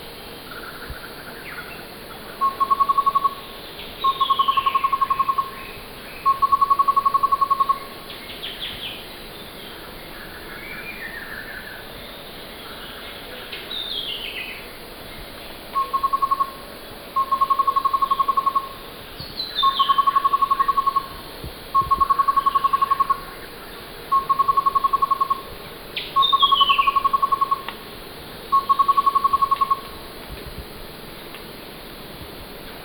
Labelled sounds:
Yellow-rumped Tinkerbird (Pogoniulus bilineatus)
- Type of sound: song